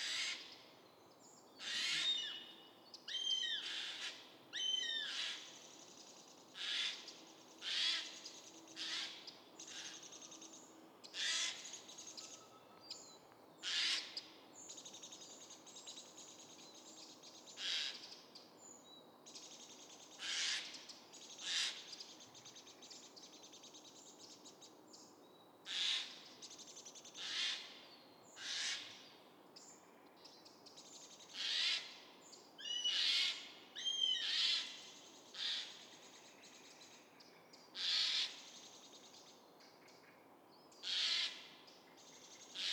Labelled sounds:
Eurasian Jay (Garrulus glandarius)